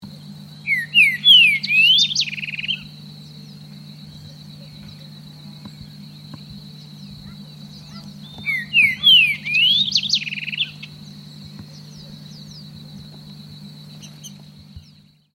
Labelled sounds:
Green-winged Saltator (Saltator similis)
- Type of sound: song
- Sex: male
- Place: Santo Antonio do Pinhal-São Paulo State, Brazil
- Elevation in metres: 1270
- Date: 2007-09-21 09:00